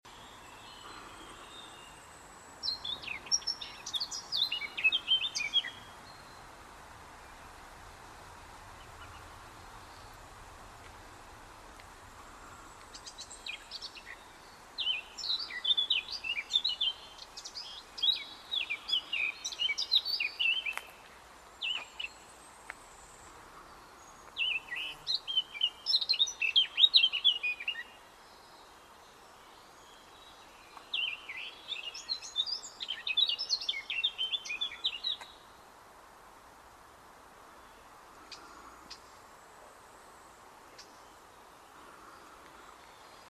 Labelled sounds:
Eurasian Blackcap (Sylvia atricapilla)
- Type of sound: song
- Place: Königstuhl Heidelberg, Germany
- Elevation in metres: 550
- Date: 2018-05-13 11:12